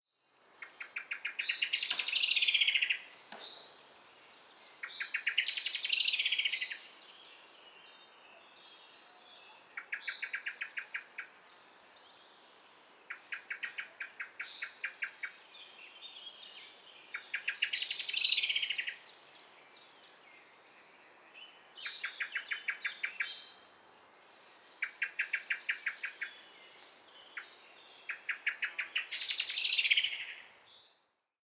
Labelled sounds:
Common Blackbird (Turdus merula)
- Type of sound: call
- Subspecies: aterrimus
- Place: Naharkhoran trail, Gorgan, Golestan Province, Iran
- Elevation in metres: 650
- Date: 2022-04-27 12:05
- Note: Same bird as XC743449. High-pass filtered. sd702 + me66